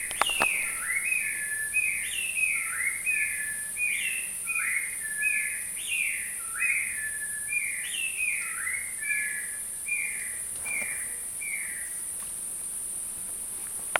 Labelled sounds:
Large Wren-Babbler (Turdinus macrodactylus)
- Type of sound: song
- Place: ijen east java, Indonesia
- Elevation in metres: 1400
- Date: 2017-09-06 10:30
- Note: appears to be vocally distinct from birds in West Java ....may or may not be ss lepidopleura